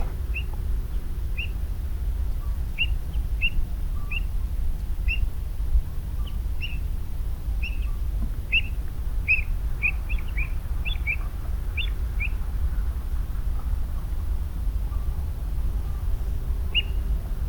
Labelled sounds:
Pied Avocet (Recurvirostra avosetta)
- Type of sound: call, flight call
- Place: Ravenna, Provincia di Ravenna, Emilia-Romagna, Italy
- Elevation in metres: 0
- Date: 2023-12-07 10:00